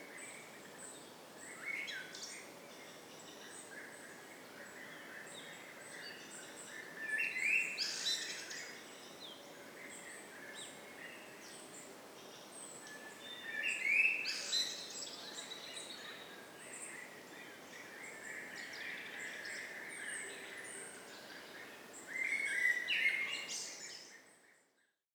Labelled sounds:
Common Blackbird (Turdus merula)
- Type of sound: song